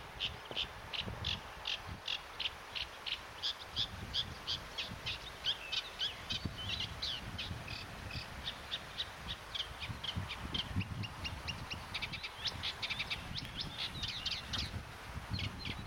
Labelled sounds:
Eurasian Reed Warbler (Acrocephalus scirpaceus)
- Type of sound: song